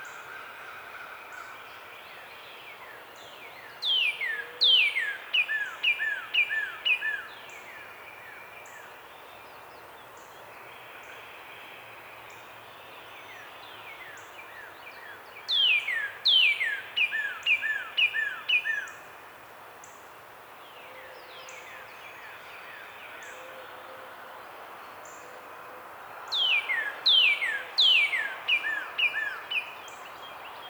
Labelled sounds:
Northern Cardinal (Cardinalis cardinalis)
- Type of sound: song